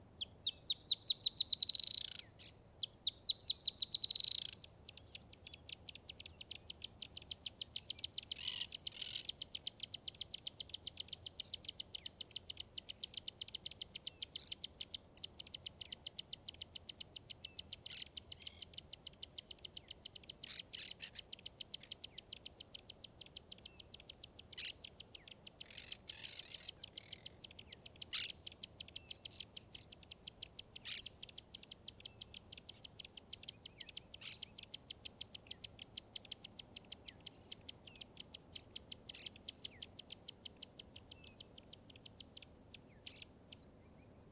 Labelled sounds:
Firewood-gatherer (Anumbius annumbi)
- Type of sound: call, song
- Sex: female, male
- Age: adult
- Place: Ubajay, Colón Department, Entre Rios, Argentina
- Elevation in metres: 30
- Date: 2023-05-15 08:00